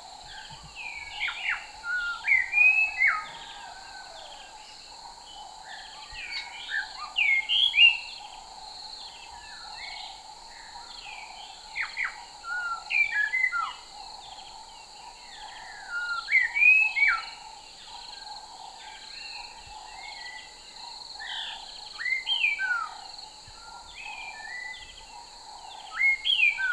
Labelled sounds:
Rufous-tailed Palm Thrush (Cichladusa ruficauda)
- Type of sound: song